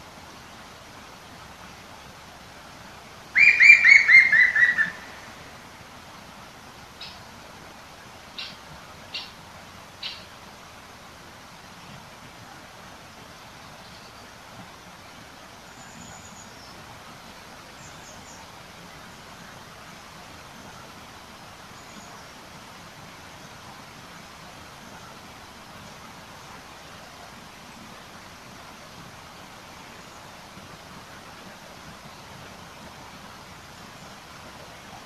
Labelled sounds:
European Green Woodpecker (Picus viridis)
- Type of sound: call